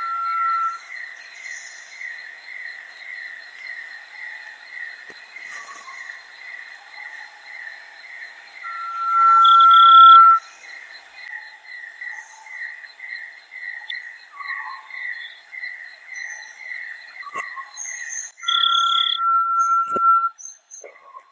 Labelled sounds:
Blue-banded Pitta (Erythropitta arquata)
- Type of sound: song